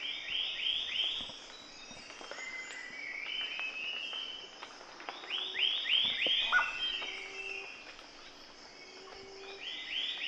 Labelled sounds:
White-necked Myna (Streptocitta albicollis)
- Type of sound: call